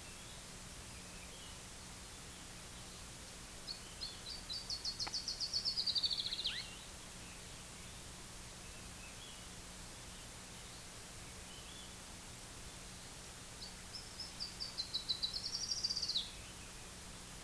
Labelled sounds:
Black-crested Warbler (Myiothlypis nigrocristata)
- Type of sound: song